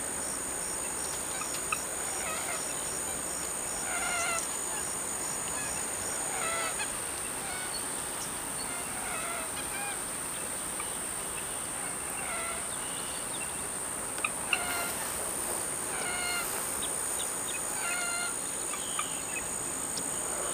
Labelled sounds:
Sora (Porzana carolina)
- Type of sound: call